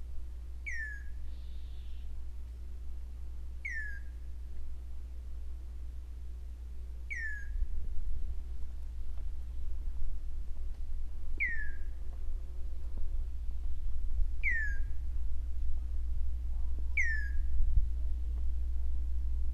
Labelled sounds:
Chestnut-crowned Antpitta (Grallaria ruficapilla)